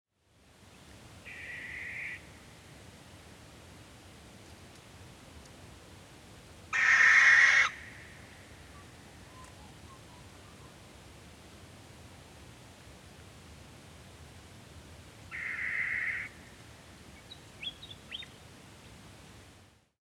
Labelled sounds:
Eastern Barn Owl (Tyto javanica)
- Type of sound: call
- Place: Paroo Darling National Park, New South Wales, Australia
- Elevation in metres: 120
- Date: 2021-10-01 04:30